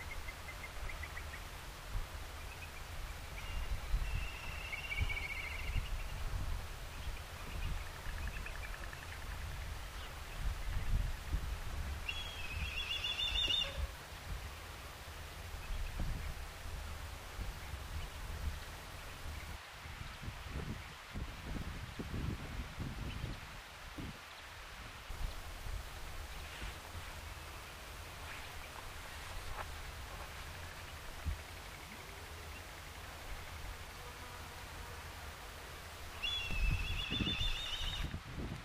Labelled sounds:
Black Kite (Milvus migrans)
- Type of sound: call